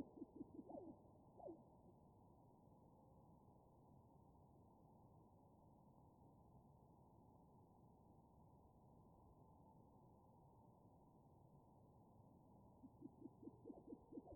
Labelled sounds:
Mottled Owl (Strix virgata)